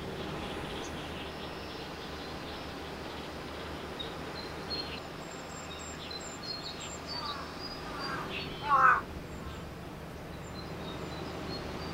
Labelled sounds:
Large-billed Crow (Corvus macrorhynchos)
- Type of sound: call